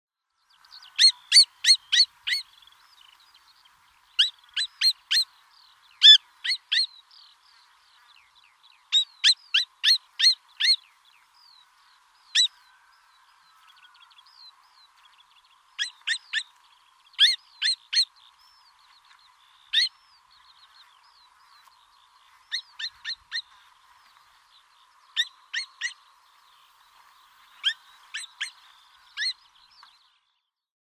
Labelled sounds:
Western Marsh Harrier (Circus aeruginosus)
- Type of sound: alarm call, flight call
- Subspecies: aeruginosus
- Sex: female
- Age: adult
- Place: Powiat łowicki, województwo łódzkie, Poland
- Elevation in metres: 80
- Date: 2020-06-19 15:35
- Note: Female alarm call by the nestlings on human Recording taken along researches on the species